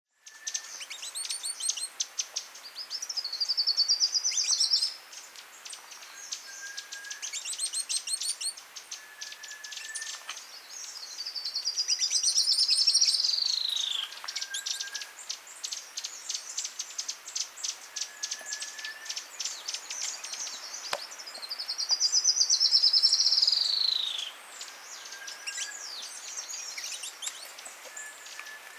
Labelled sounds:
Barred Becard (Pachyramphus versicolor)
- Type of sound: call, song
- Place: 'Siberia' NE of Empalme, Santa Cruz dept., Bolivia
- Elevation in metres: 2600
- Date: 2016-09-09 12:00
- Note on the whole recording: Agitated vocalizations (and song at 0:51) from a male in response to playback about 2-4m up in understory at humid cloudforest edge